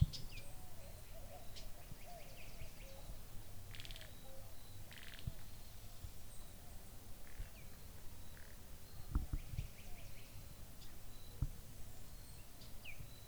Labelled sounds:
Puerto Rican Tody (Todus mexicanus)
- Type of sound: call, calls, antagonistic calls
- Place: Bosque Estatal Guanica, Puerto Rico
- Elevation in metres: 100
- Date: 2012-03-29 17:00